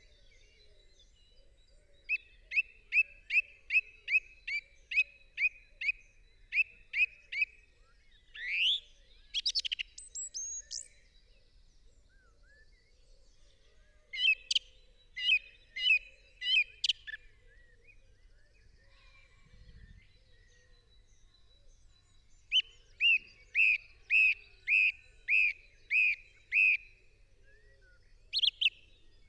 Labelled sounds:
Song Thrush (Turdus philomelos)
- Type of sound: song